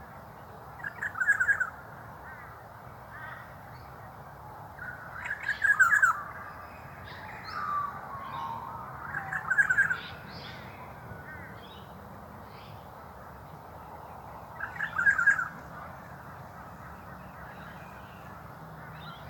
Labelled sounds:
Olive-backed Oriole (Oriolus sagittatus)
- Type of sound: song